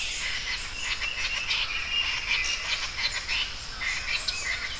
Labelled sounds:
Band-backed Wren (Campylorhynchus zonatus)
- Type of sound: song
- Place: Uxpanapa road, Vera Cruz, Mexico
- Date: 2001-03-18 07:00
- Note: ID certainty 90%. (Archiv. tape 124 side A track 5 seq. A)